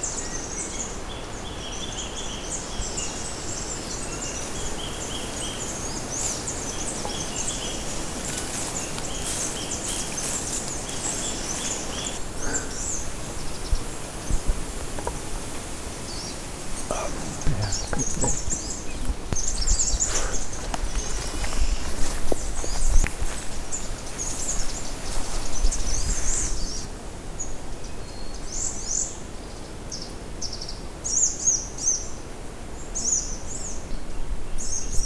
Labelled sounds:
Amani Sunbird (Hedydipna pallidigaster)
- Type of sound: call